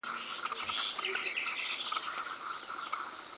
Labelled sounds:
Shiny Cowbird (Molothrus bonariensis)
- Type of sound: song
- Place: Viçosa, Minas Gerais, Brazil
- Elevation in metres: 800
- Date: 2011-07-19 10:00